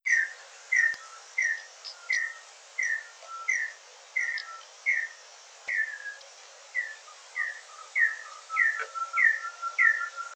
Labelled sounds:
Orange-necked Partridge (Arborophila davidi)
- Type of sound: call, song
- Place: Cat Tien National Park, Đồng Nai, Vietnam
- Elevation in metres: 150
- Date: 2023-02-26 16:30